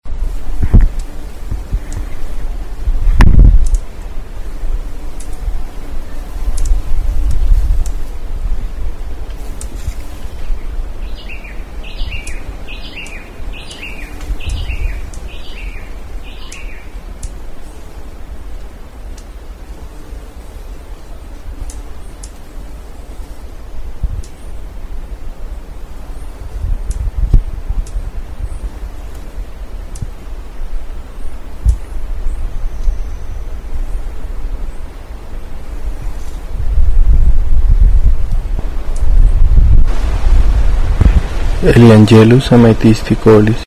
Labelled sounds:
Longuemare's Sunangel (Heliangelus clarisse)
- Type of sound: call
- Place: FARALLON DE MEDINA, Colombia
- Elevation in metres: 2200
- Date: 2009-04-16 09:00